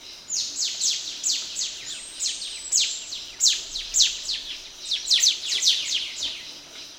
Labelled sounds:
Mountain Bulbul (Ixos mcclellandii)
- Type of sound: call
- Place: Fraser's Hill, Pahang, Malaysia
- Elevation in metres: 1200
- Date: 2012-10-26 08:30